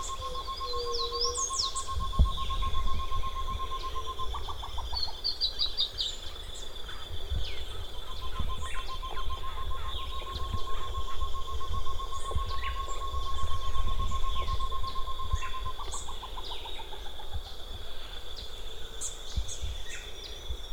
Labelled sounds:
Short-tailed Antthrush (Chamaeza campanisona)
- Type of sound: song